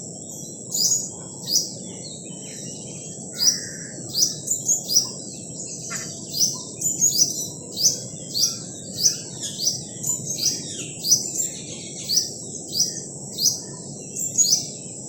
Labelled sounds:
Purple Sunbird (Cinnyris asiaticus)
- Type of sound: call
- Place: IIT Madras, Chennai, Tamil Nadu, India
- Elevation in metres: 10
- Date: 2019-01-09 07:56